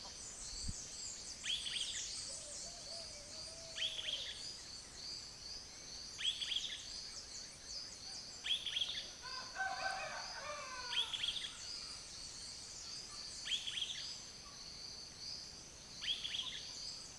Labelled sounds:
Streaked Flycatcher (Myiodynastes maculatus)
- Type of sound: song
- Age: adult
- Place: Porto Franco, Maranhão Ecopousada Brasil, Brazil
- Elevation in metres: 280
- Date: 2022-12-01 5:34
- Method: in the hand